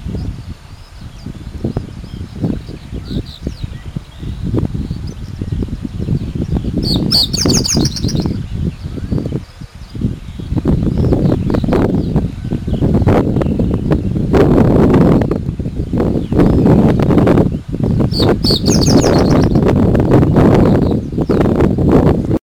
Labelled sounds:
Common Reed Bunting (Emberiza schoeniclus)
- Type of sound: song